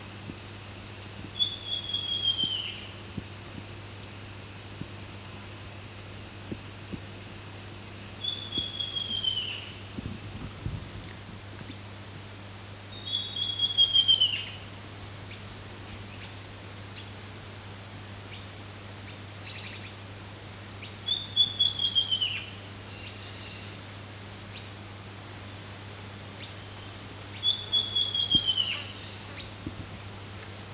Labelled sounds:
Southern Chestnut-tailed Antbird (Sciaphylax hemimelaena)
- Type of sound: song
- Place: Cocha Cashu Biological Station, Manu National Park, Peru
- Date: 2001-08-17
- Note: several bursts of male song. Habitat: Evergreen lowland forest, Flood plain forest. Ref: CC3A58